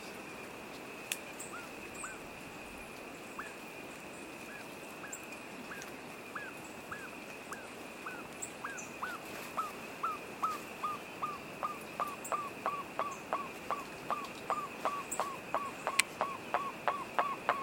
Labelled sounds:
Andean Guan (Penelope montagnii)
- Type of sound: call
- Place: Azulita area Merida, Venezuela
- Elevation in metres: 2500
- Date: 2009-03-30 09:00